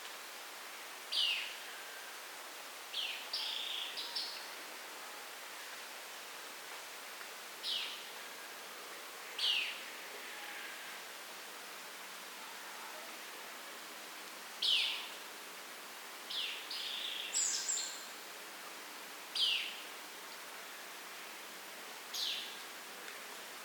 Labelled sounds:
Golden-headed Manakin (Ceratopipra erythrocephala)
- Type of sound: song
- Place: Brownsweg, Brokopondo, Suriname
- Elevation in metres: 480
- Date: 2019-02-24 00:00